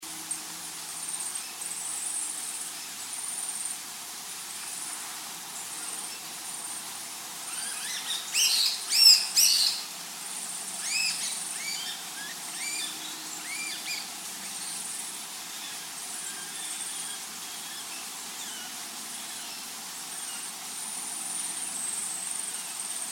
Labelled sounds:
White-collared Swift (Streptoprocne zonaris)
- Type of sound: call
- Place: Podocarpus Cajanuma, Loja, Ecuador
- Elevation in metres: 2900
- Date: 2014-12-16 14:30
- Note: Several pairs of swifts were chasing each other and calling loudly. I managed to capture one of such a pair as they flew over me